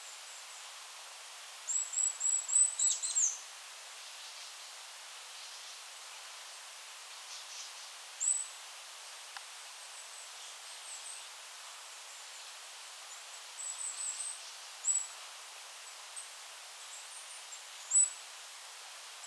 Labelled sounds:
Goldcrest (Regulus regulus)